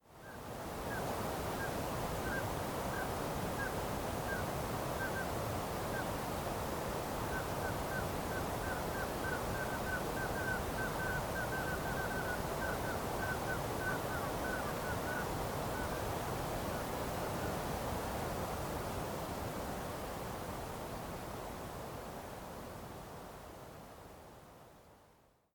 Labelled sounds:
Common Scoter (Melanitta nigra)
- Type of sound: nocturnal flight call
- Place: Ruotila, Kouvola, Kymenlaakso, Finland
- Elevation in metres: 40
- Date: 2017-05-13 01:25
- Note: migration